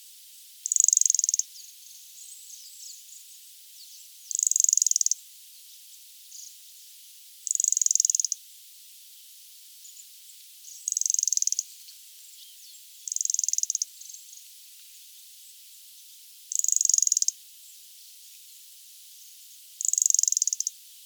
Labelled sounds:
Blue-fronted Redstart (Phoenicurus frontalis)
- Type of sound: call
- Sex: female
- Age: adult
- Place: Dirang, India
- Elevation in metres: 3200
- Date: 2024-02-17 10:00
- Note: calls of a female